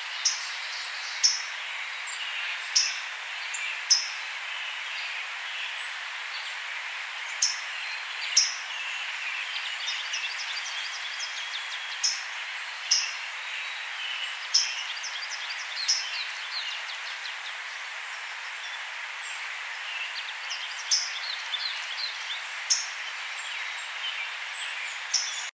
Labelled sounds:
Northern Waterthrush (Parkesia noveboracensis)
- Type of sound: call